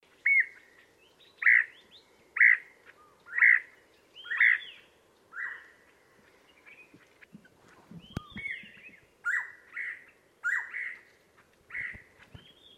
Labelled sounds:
Rusty-cheeked Scimitar Babbler (Erythrogenys erythrogenys)
- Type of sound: song
- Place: Doi Ang Khang, North Western Thailand, Thailand
- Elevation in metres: 1400
- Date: 2015-02-16 07:30